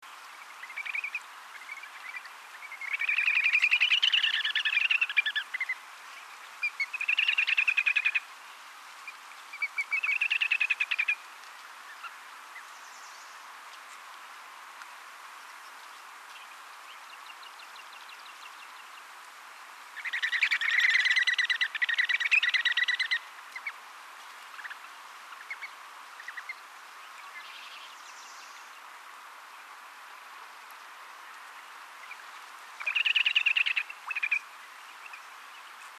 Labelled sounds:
Lesser Yellowlegs (Tringa flavipes)
- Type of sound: call, interaction call
- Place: Prime Hook, DE, United States
- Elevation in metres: 0
- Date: 2011-04-30